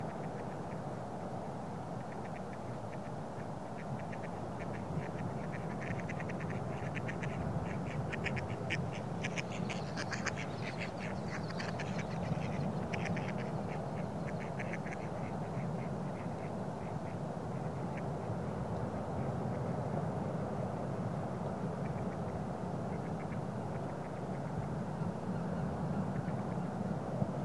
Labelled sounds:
Mallard (Anas platyrhynchos)
- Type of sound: nocturnal flight call
- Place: Derrynafinnia, County Cork, Ireland
- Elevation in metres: 0
- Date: 2022-10-10 00:00